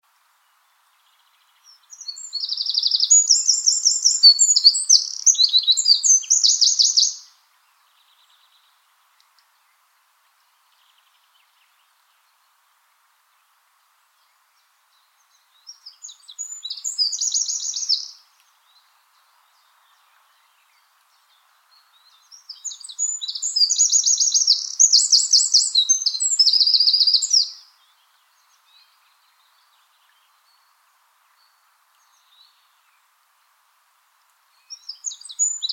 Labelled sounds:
Eurasian Wren (Troglodytes troglodytes)
- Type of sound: song
- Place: Augsburg - Siebentischwald, Germany
- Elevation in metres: 497
- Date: 2011-07-06 09:00
- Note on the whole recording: Bird was at a creek in a mixed forest